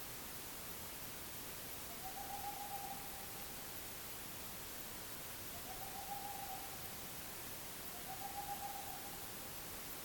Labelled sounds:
Boreal Owl (Aegolius funereus)